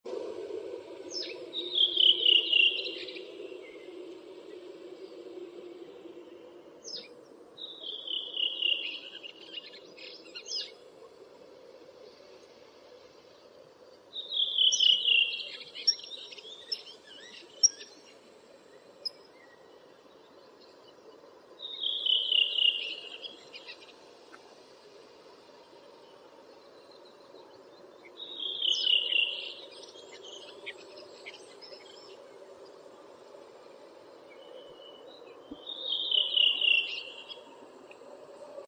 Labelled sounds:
Redwing (Turdus iliacus)
- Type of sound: song
- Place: Sjötorpasjön, Falköping, Västra Götaland County, Sweden
- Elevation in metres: 200
- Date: 2007-05-07 06:30